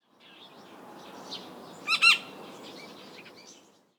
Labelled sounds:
Eurasian Golden Oriole (Oriolus oriolus)
- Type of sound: call
- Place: Gmina Narewka (near Siemianówka), Powiat hajnowski, Podlaskie, Poland
- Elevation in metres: 150
- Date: 2021-07-20 06:20